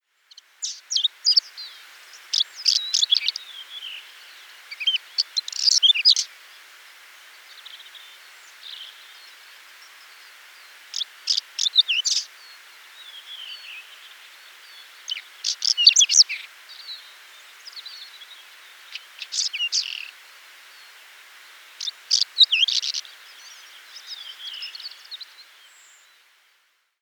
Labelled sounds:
Whinchat (Saxicola rubetra)
- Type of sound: song
- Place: Tromsdalen, Verdal, Nord-Trøndelag, Norway
- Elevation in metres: 260
- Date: 2015-05-18 06:00